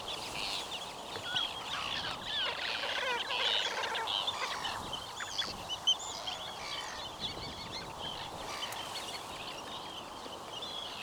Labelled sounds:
Horned Grebe (Podiceps auritus)
- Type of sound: song